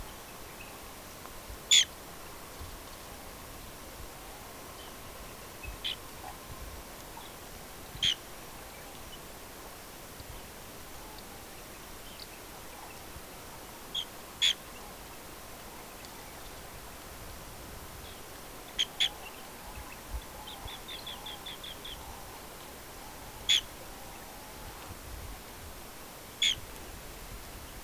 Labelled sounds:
Asian Green Bee-eater (Merops orientalis)
- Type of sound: call
- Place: Tal, Kutch, Gujarat, India
- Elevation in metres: 100
- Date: 2012-02-18 18:00
- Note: 4 birds perched in acacia trees at bottom of rocky hills bordering the great plains